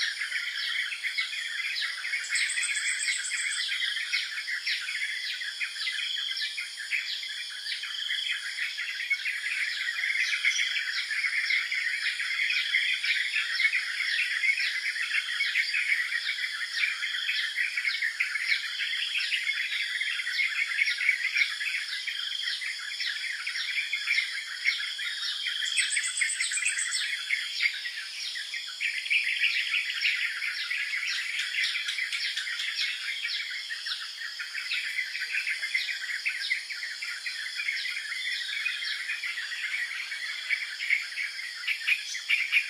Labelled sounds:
Yellow-vented Bulbul (Pycnonotus goiavier)
- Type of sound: song